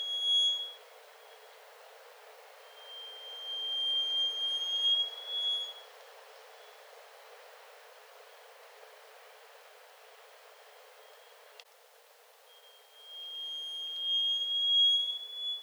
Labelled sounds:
Black-and-gold Cotinga (Lipaugus ater)
- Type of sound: song